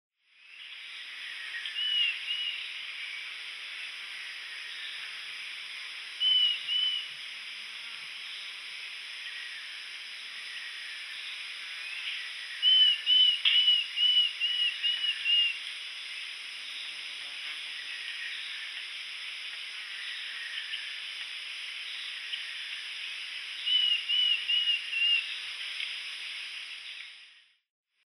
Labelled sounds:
Grey Waxbill (Glaucestrilda perreini)